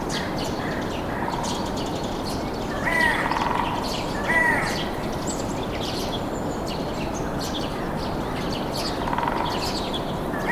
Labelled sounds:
Eurasian Tree Sparrow (Passer montanus)